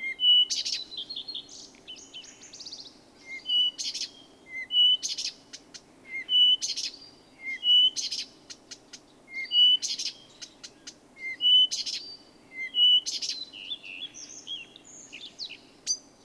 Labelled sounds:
Blyth's Reed Warbler (Acrocephalus dumetorum)